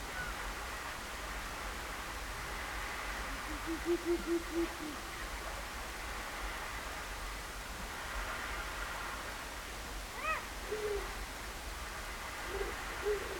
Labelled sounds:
Ural Owl (Strix uralensis)
- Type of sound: song